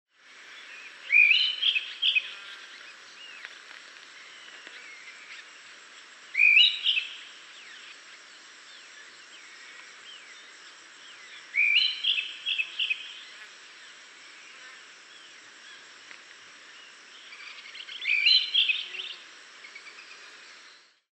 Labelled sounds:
Kurrichane Thrush (Turdus libonyana)